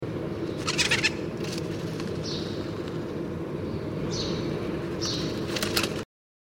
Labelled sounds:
Common Starling (Sturnus vulgaris)
- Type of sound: call
- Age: adult
- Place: Villeurbanne, Rhône, Auvergne-Rhône-Alpes, France
- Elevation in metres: 170
- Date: 2020-03-21 08:00